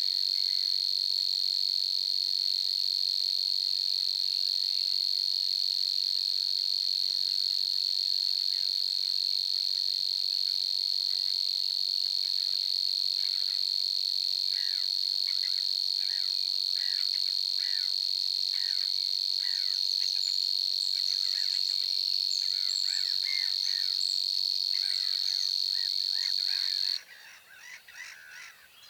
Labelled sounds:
Savi's Warbler (Locustella luscinioides)
- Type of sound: song